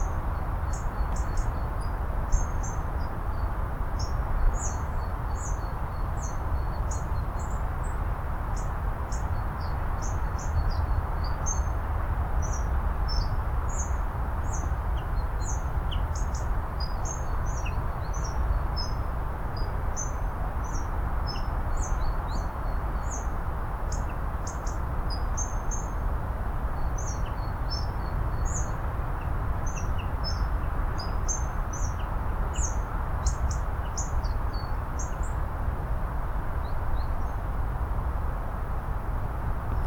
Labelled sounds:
Hawfinch (Coccothraustes coccothraustes)